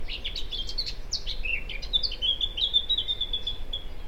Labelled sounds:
Eurasian Blackcap (Sylvia atricapilla)
- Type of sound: imitation, song
- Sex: male
- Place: Bernissart, Hainaut, Wallonie, Belgium
- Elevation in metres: 30
- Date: 2020-05-29 10:00
- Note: End of the song with trill. Same bird as XC573582 ? EM172 + ZOOM H5 (Sound Trap)